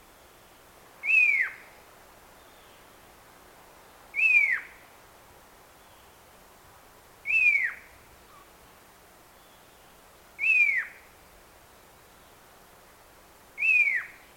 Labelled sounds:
Ocellated Tapaculo (Acropternis orthonyx)